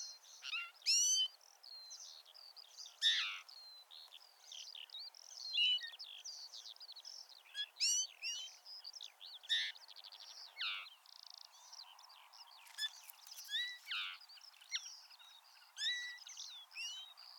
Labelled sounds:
Common Linnet (Linaria cannabina)
- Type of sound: song